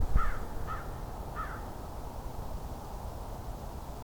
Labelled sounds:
American Crow (Corvus brachyrhynchos)
- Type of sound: call
- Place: Tredyffrin Township (near Wayne), Chester County, Pennsylvania, United States
- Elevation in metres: 50
- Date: 2017-01-15 15:23